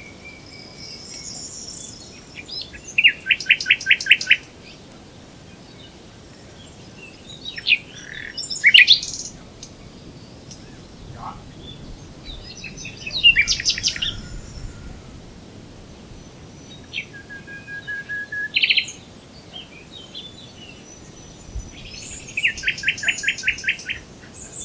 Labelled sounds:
Common Nightingale (Luscinia megarhynchos)
- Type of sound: song